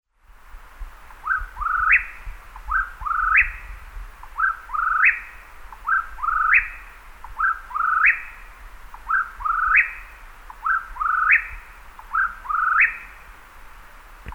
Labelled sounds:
Mexican Whip-poor-will (Antrostomus arizonae)
- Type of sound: song
- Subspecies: arizonae
- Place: Sycamore Campground, Chiricahua Mtns, Cochise County, Arizona, United States
- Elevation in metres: 1900
- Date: 2020-05-01 21:35
- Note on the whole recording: Singing from a perch 15-20m high in a pine. Clear sky, half moon. Habitat: pine-oak woodland with some sycamores in canyon bottom